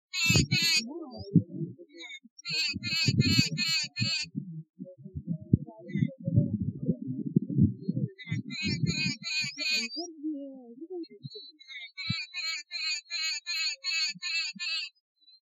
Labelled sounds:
Large Grey Babbler (Argya malcolmi)
- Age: adult
- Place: Tantoti, Ajmer, Rajasthan, India
- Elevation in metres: 380
- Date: 2022-08-20 09:23